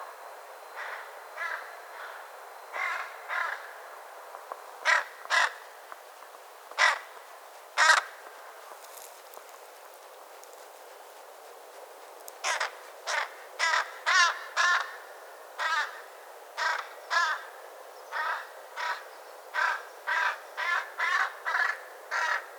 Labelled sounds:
Carrion Crow (Corvus corone)
- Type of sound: call
- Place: Rechka Mishiha village at Baikal Ringing Station, Tankhoy, Irkutsk, Russian Federation
- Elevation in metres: 461
- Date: 2018-05-26 13:43